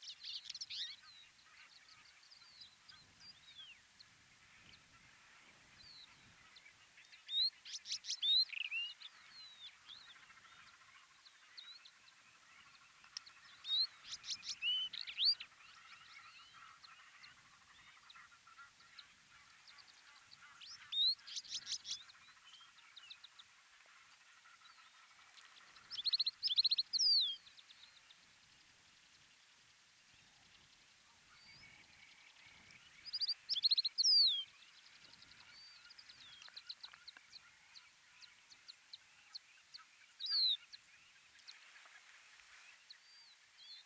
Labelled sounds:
Red-capped Lark (Calandrella cinerea)